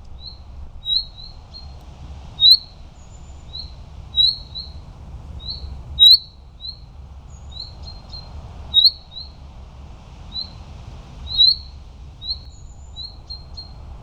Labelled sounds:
Common Chaffinch (Fringilla coelebs)
- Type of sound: call